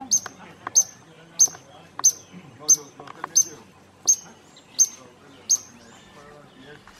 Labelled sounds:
Spotted Tody-Flycatcher (Todirostrum maculatum)
- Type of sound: song
- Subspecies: signatum
- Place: Rio Caucayà, Puerto Leguízamo, Putumayo, Colombia
- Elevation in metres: 190
- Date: 2017-03-23 10:00